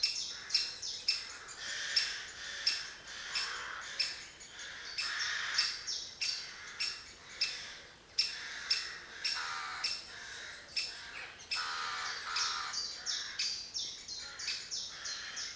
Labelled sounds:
Great Spotted Woodpecker (Dendrocopos major)